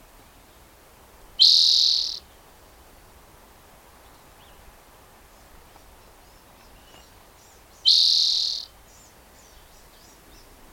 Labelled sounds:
Spotted Towhee (Pipilo maculatus)
- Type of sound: song
- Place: Blue Ridge Road, Solano County, California, United States
- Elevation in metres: 800
- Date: 2017-05-05 06:00